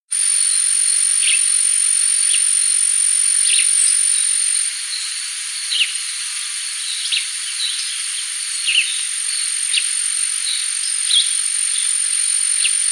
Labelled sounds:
Yellow-green Vireo (Vireo flavoviridis)
- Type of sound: song
- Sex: male
- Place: Palo Verde Ecological Reserve, Blythe, Riverside County, California, United States
- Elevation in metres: 90
- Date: 2015-08-06 09:30
- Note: Amplification, low and high pass filters used in Audacity. Restoration grove of cottonwoods and willows surrounded by agricultural fields. Same individual as XC289191. Review by Jon Dunn and Lauren Harter agreed that the bird was this species